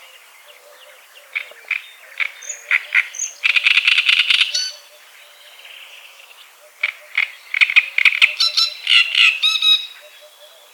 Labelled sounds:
Great Reed Warbler (Acrocephalus arundinaceus)
- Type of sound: song